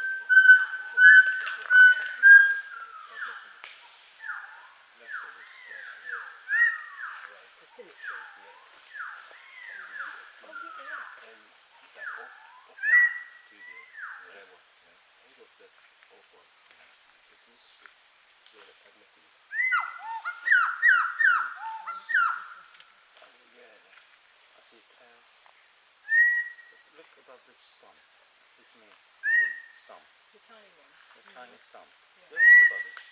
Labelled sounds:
Raggiana Bird-of-paradise (Paradisaea raggiana)
- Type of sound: call